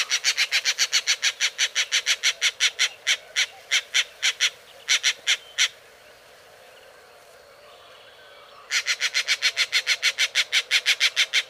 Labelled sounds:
Green Jay (Cyanocorax luxuosus)
- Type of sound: call